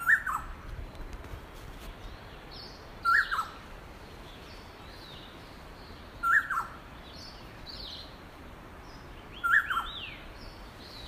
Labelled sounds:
Black-necklaced Scimitar Babbler (Erythrogenys erythrocnemis)
- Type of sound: song